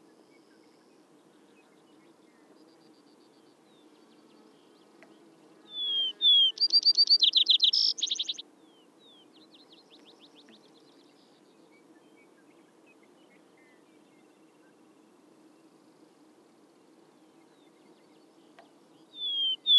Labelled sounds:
Vesper Sparrow (Pooecetes gramineus)
- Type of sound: song